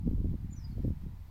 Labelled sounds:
Common Reed Bunting (Emberiza schoeniclus)
- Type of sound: call
- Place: Gemeinde Nußdorf-Debant (near Lienz), East Tyrol, Tyrol, Austria
- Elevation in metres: 650
- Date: 2024-01-20 09:00